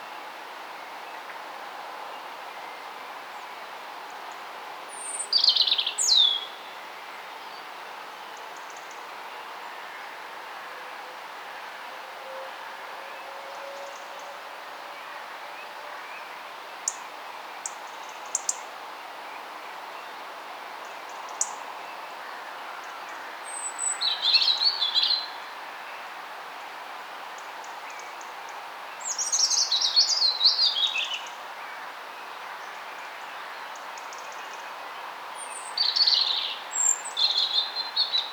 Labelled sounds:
European Robin (Erithacus rubecula)